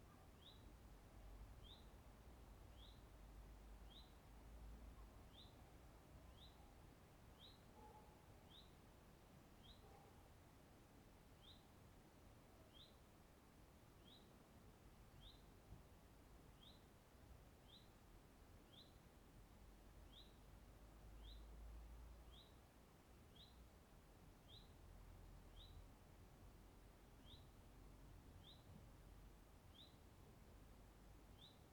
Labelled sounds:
Common Chiffchaff (Phylloscopus collybita)
- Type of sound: call